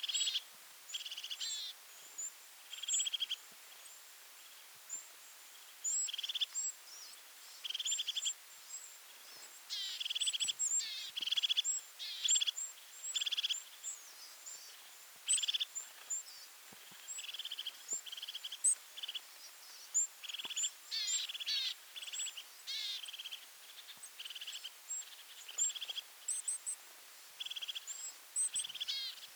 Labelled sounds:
Willow Tit (Poecile montanus)
- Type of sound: call